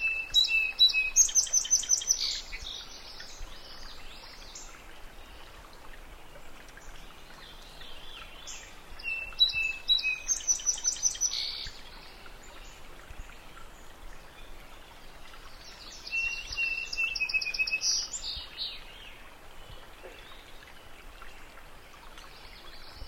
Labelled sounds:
Song Sparrow (Melospiza melodia)
- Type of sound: song